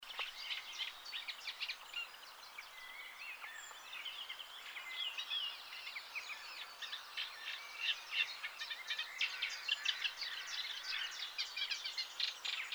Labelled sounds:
Eurasian Reed Warbler (Acrocephalus scirpaceus)
- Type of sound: song
- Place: Fishers Green, Lea Valley Park, United Kingdom
- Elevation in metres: 20
- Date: 2016-05-08 08:05